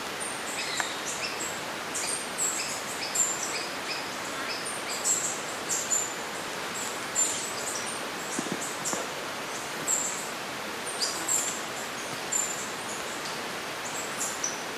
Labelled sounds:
Red-necked Tanager (Tangara cyanocephala)
- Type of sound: call, song
- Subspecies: corallina
- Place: Reserva Biológica de Pedra Talhada, Quebrangulo, Alagoas, Brazil
- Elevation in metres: 600
- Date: 2022-01-10 10:13